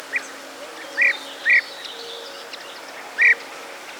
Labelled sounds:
European Bee-eater (Merops apiaster)
- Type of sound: call
- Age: adult
- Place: Mainz-Bingen (near Ingelheim am Rhein), Rheinland-Pfalz, Germany
- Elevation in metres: 100
- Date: 2020-06-01 10:00